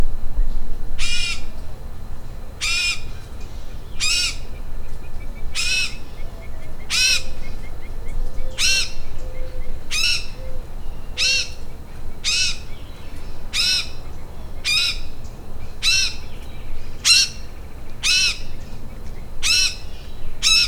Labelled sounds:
Grey Catbird (Dumetella carolinensis)
- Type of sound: call
- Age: adult
- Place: Naples, Collier County, Florida, United States
- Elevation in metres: 10
- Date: 2021-12-28 08:00
- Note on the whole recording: Although the bird sounded like a juvenile, it appeared to be an adult, with fully developed primaries and tail, orange undertail coverts, and other plumage characteristics of an adult. It was hopping around in a shrub next to the Blair building (where the visitor center is located). I suspected a juvenile might be nearby, but never saw it or any other catbird in the area